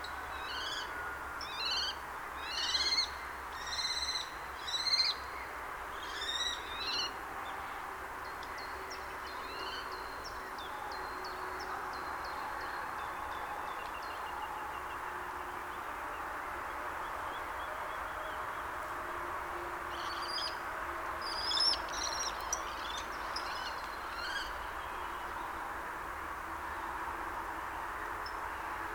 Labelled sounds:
Common Kestrel (Falco tinnunculus)
- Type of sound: call